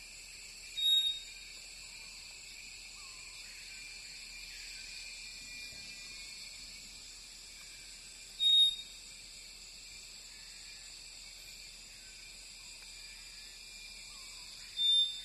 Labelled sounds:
Wing-banded Wren (Microcerculus bambla)
- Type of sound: song
- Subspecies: bambla
- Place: Saul, St Laurent Du Maroni, French Guiana
- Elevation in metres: 210
- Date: 2012-09-12 10:21
- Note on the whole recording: Distance to mic. 4m. Sat on exposed branch 1m from ground for 10+ minutes during which time largely silent except for this superb song sequence. Sentier Roche Bateau